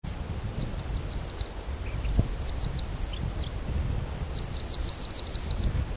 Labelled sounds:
Common Sandpiper (Actitis hypoleucos)
- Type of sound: flight call
- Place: Brimsu Reservoir, Ghana
- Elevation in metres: 200
- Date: 2010-03-04
- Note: Two birds following each other across the water then settling on the mud shore